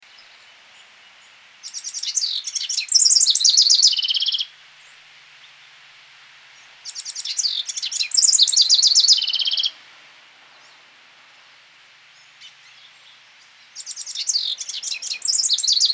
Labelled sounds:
House Wren (Troglodytes aedon)
- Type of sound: song
- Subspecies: parkmanii
- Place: Watermelon Canyon, San Bernardino County, California, United States
- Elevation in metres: 550
- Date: 2015-05-09 09:15